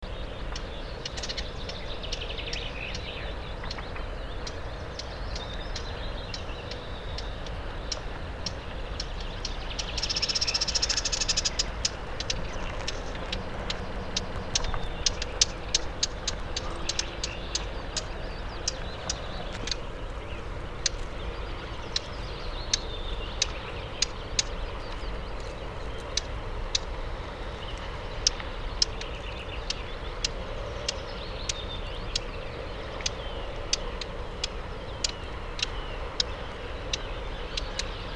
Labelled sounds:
Lesser Whitethroat (Curruca curruca)
- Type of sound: call
- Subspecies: curruca
- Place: Helsinki, Santahamina, Finland
- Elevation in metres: 10
- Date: 2017-05-28 04:30
- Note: The rattle call is less common in the nominate curruca, but sometimes heard, especially in spring. Four birds were present very close to each other, and some of them are probably breeding there